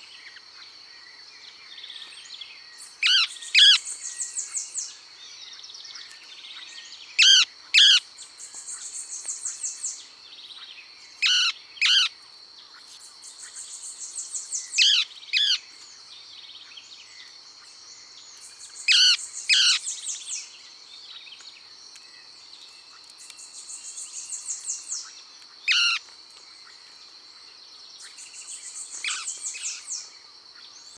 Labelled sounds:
Black-hooded Antwren (Formicivora erythronotos)